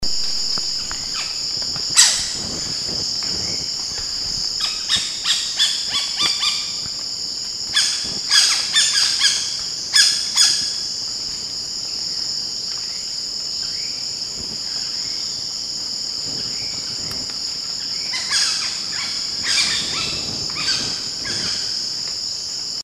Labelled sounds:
Black-necked Red Cotinga (Phoenicircus nigricollis)
- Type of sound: call
- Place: San Lorenzo, Loreto, Peru
- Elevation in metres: 160
- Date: 2013-06-19 08:00